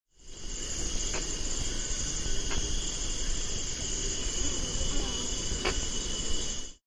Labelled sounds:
White-necked Rockfowl (Picathartes gymnocephalus)
- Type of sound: call
- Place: Nyamibe Forest (Bonkro), Ghana
- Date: 2022-03-20 17:00
- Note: Soft 'kuk' grunts